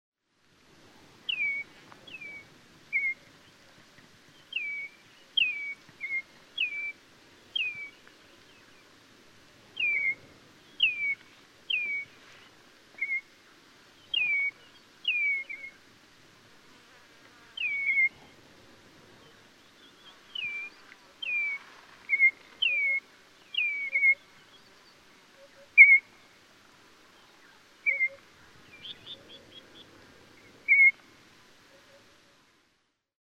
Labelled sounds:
Fülleborn's Longclaw (Macronyx fuelleborni)
- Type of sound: song
- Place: Minyanya plain, North-western province, Zambia
- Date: 2019-09-25 07:00